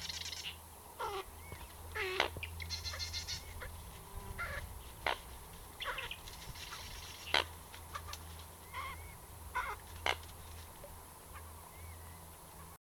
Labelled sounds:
Cinnamon Teal (Spatula cyanoptera)